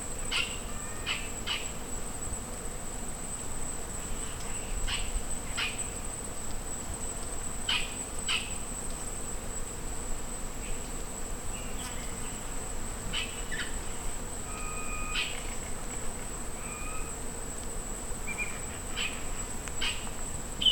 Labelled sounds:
Cook Reed Warbler (Acrocephalus kerearako)
- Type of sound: song